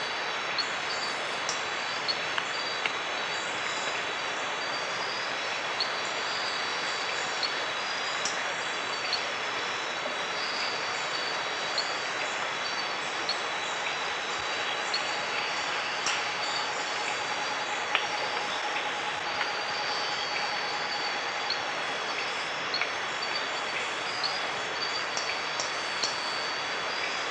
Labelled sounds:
Black-capped Screech Owl (Megascops atricapilla)
- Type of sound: song